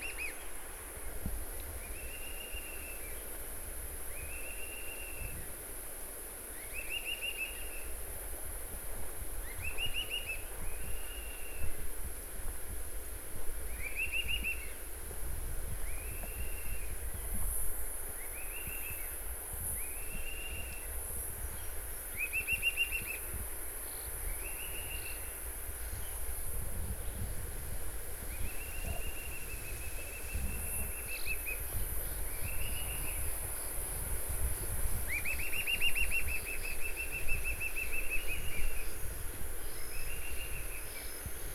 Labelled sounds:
Sibilant Sirystes (Sirystes sibilator)
- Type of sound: song